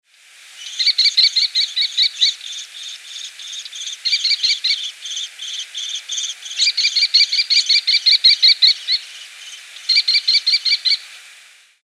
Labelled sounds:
American Kestrel (Falco sparverius)
- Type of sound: song
- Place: PN Lago Puelo, Chubut, Argentina
- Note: adulto y cria From Birds Sounds of Southern South America by Lopez-Lanus (2008)